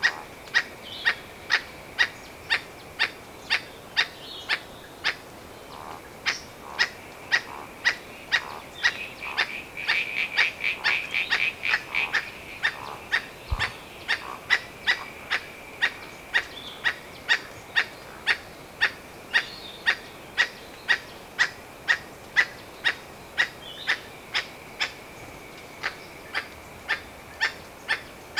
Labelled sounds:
White-throated Toucanet (Aulacorhynchus albivitta)